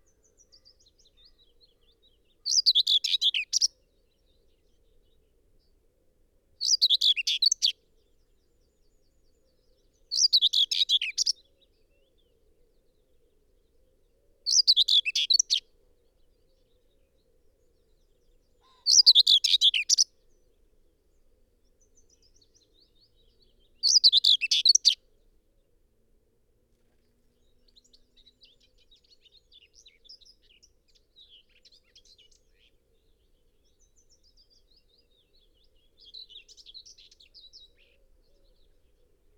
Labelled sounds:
Common Whitethroat (Curruca communis)
- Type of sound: song